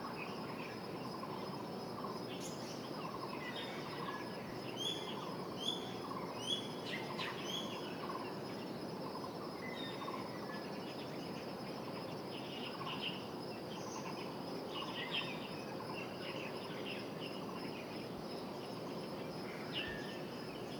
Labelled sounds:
Bronzed Drongo (Dicrurus aeneus)
- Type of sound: call